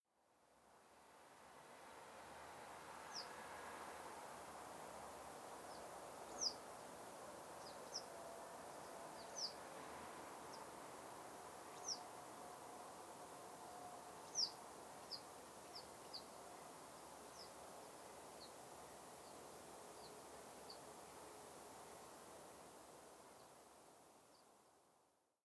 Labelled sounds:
Western Yellow Wagtail (Motacilla flava)
- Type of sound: flight call, nocturnal flight call
- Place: Arnhem, Arnhem, Gelderland, Netherlands
- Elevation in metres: 10
- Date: 2018-08-31 05:51
- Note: Some are further away and may sound like Ortolan Buntings